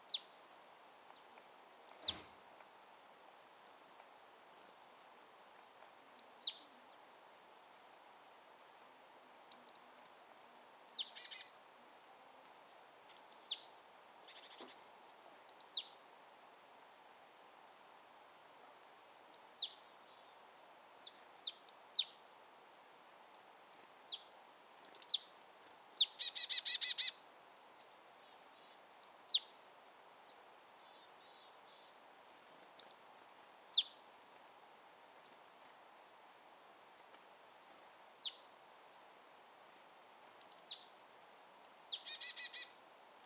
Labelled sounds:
Marsh Tit (Poecile palustris)
- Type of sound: call